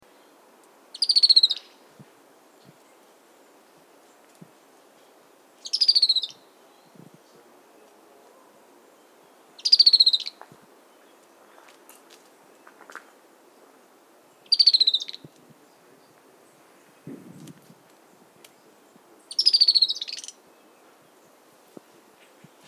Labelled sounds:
Marcapata Spinetail (Cranioleuca marcapatae)
- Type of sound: song
- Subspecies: weskei
- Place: Apalla-Andamarca Road, Junin, Peru
- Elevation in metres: 3200
- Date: 2013-10-04 16:02